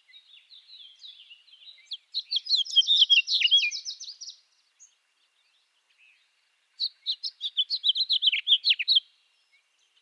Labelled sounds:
House Finch (Haemorhous mexicanus)